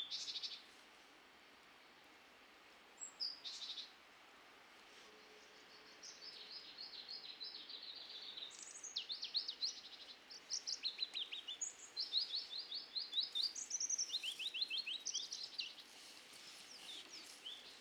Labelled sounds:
Pallas's Leaf Warbler (Phylloscopus proregulus)
- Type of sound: song